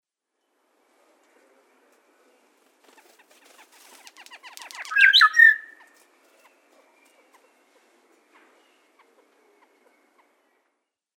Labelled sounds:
New Zealand Bellbird (Anthornis melanura)
- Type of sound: song
- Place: Ulva Island, New Zealand
- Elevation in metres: 50
- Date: 2016-11-11 16:30
- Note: Song strophe from one of two birds in interaction about 2m up in understory of native forest